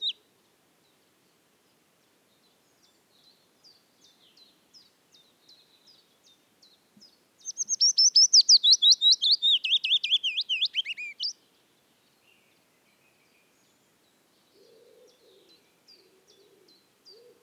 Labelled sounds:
Willow Warbler (Phylloscopus trochilus)
- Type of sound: song